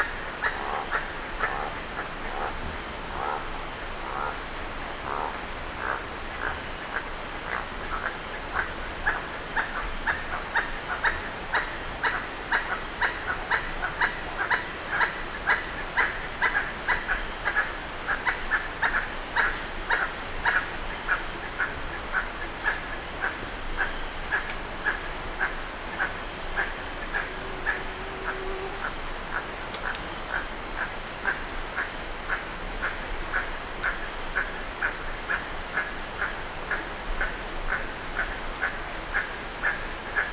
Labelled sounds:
Grey-throated Toucanet (Aulacorhynchus griseigularis)